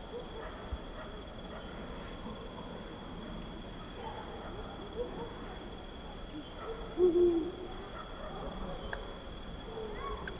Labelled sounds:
Brown Wood Owl (Strix leptogrammica)
- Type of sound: call